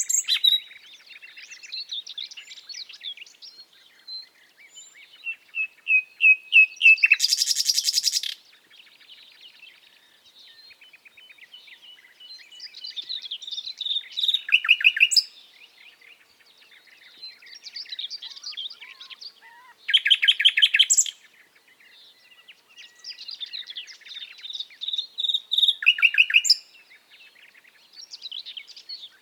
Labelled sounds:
Common Nightingale (Luscinia megarhynchos)
- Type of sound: song